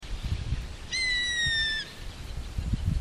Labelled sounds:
Savanna Hawk (Buteogallus meridionalis)
- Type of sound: call
- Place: Banhado do Maçarico region, Rio Grande, Rio Grande do Sul, Brazil
- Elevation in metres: 3
- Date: 2011-12-13 07:00
- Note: In eucalyptus grove amidst grasslands and wetlands